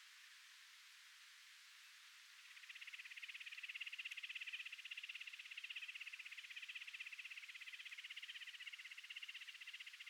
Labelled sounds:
Red-breasted Nuthatch (Sitta canadensis)
- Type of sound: call